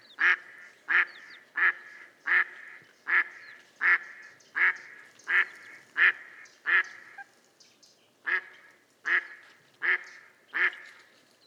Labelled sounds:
Mexican Duck (Anas diazi)
- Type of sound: call